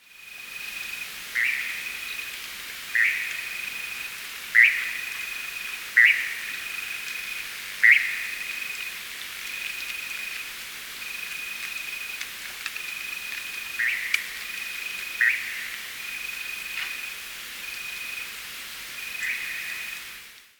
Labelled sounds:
European Nightjar (Caprimulgus europaeus)
- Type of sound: call
- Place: Sierra de las Nieves (near Ojén), Málaga, Andalusia, Spain
- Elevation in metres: 850
- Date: 2014-06-11 22:30